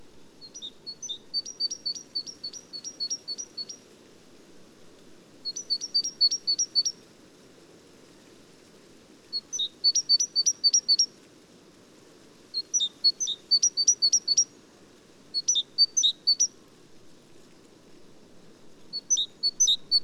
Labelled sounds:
Great Tit (Parus major)
- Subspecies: major